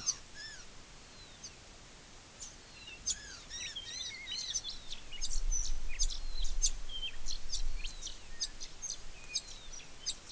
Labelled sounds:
Rufous Songlark (Cincloramphus mathewsi)
- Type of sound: song